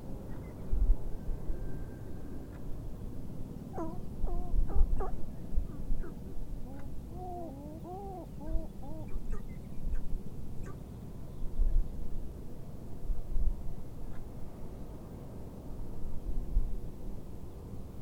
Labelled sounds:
Sharp-tailed Grouse (Tympanuchus phasianellus)